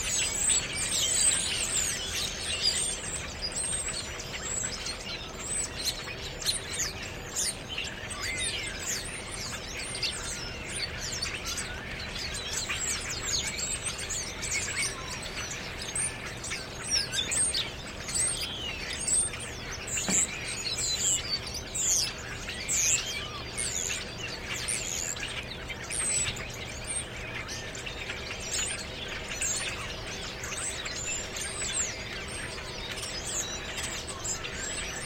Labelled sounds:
Common Starling (Sturnus vulgaris)
- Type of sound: song